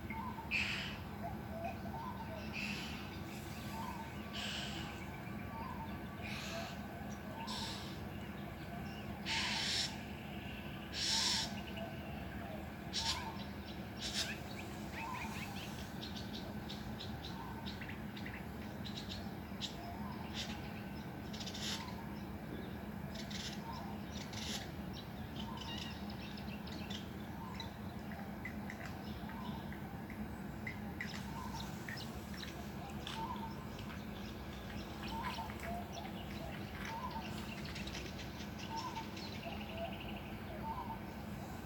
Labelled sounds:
Great Bowerbird (Chlamydera nuchalis)
- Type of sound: song